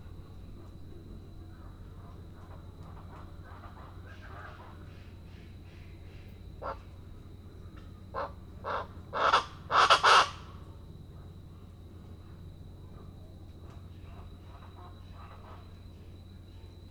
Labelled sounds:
Speckled Chachalaca (Ortalis guttata)
- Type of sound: chorus